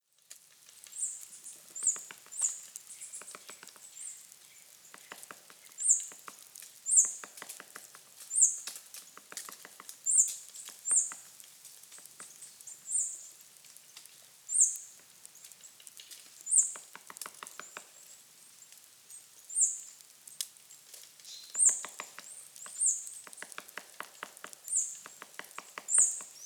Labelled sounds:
Hawfinch (Coccothraustes coccothraustes)
- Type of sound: call, flight call
- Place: Naharkhoran trail, Gorgan, Golestan Province, Iran
- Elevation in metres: 850
- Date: 2019-11-23 10:15